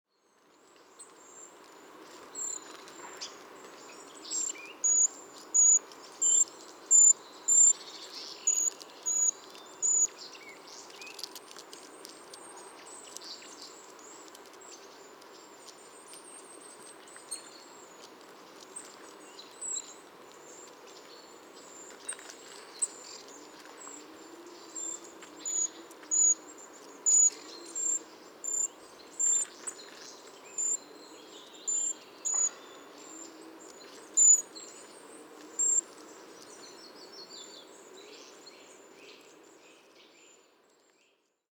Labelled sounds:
Eurasian Treecreeper (Certhia familiaris)
- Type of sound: call
- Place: Almö, Almnäs Hjo Västergötland, Sweden
- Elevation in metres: 190
- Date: 2013-07-31 07:31